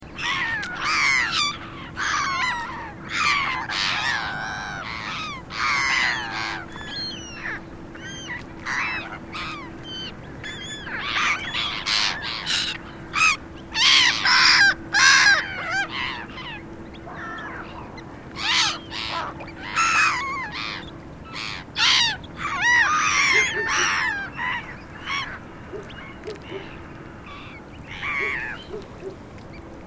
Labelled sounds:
Black-headed Gull (Chroicocephalus ridibundus)
- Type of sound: call
- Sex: female, male
- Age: adult, juvenile
- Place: Praia de Mañóns, Boiro, Galicia, Spain
- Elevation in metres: 0
- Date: 2021-10-23 12:30
- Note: Agonistic calls. A flock uttering calls meanwhile a group of sanderling runs and feeds around her feet